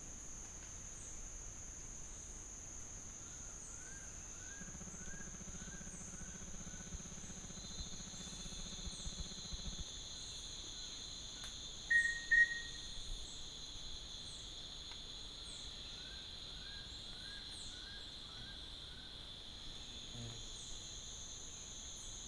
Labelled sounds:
Rufous-breasted Antthrush (Formicarius rufipectus)
- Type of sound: song